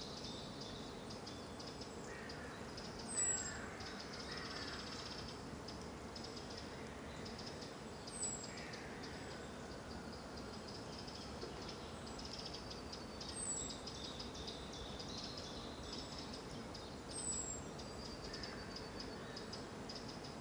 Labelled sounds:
Common Blackbird (Turdus merula)
- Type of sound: call